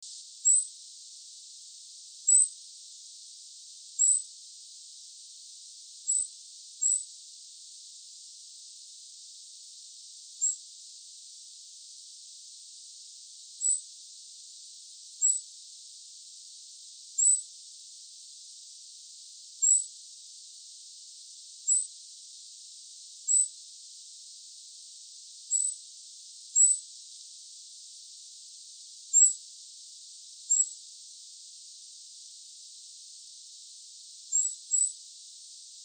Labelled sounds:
Goldcrest (Regulus regulus)
- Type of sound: call
- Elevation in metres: 500
- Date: 2016-10-28 15:30
- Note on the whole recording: "(frightening) call" -- in mixed forest - sound was trapped